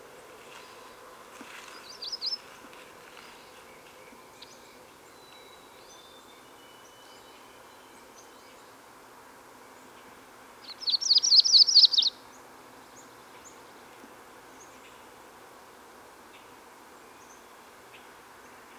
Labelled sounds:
Myrtle Warbler (Setophaga coronata)